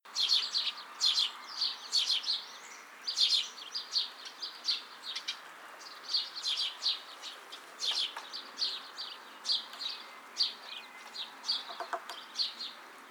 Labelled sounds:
Eurasian Tree Sparrow (Passer montanus)
- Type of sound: call
- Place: Gedser, Danmarksgade, Denmark
- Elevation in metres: 8
- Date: 2017-05-10 00:00
- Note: Filtering option 'high pass' used in Audacity. In addition, a volume increase applied